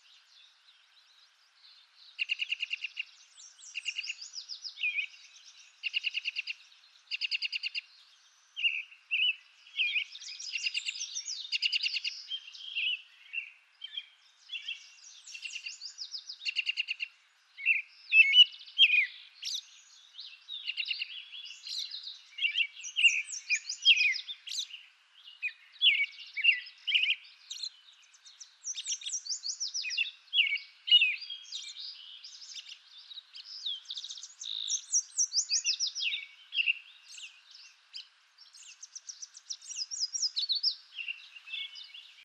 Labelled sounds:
American Robin (Turdus migratorius)